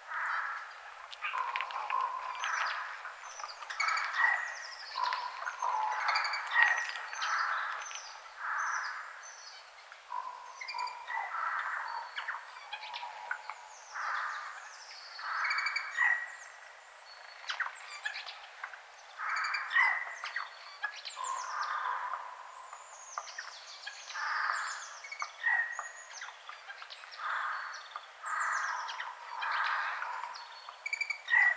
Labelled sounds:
Eurasian Jay (Garrulus glandarius)